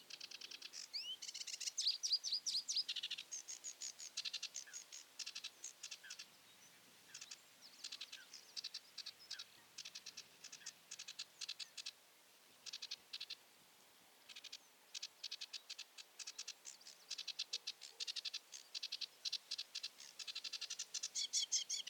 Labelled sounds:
Sedge Warbler (Acrocephalus schoenobaenus)
- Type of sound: song
- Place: Arrondissement de Cherbourg (near Vicq-sur-Mer), Manche, Normandy, France
- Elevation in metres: 0
- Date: 2022-05-22 09:00